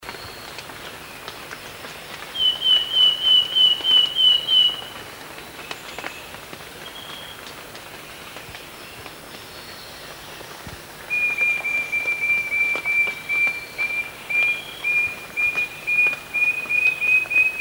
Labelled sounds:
Wing-banded Wren (Microcerculus bambla)
- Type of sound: song
- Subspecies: albigularis
- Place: Napo: 3 km NW Guagua Sumaco, Ecuador
- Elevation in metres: 1260
- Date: 2002-03-19